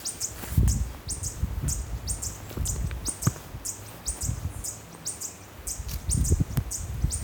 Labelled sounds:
Lesser Violetear (Colibri cyanotus)
- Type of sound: song
- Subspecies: cabanidis
- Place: San Gerardo de Dota, Dota, San José, Costa Rica
- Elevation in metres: 2200
- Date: 2015-12-21 12:43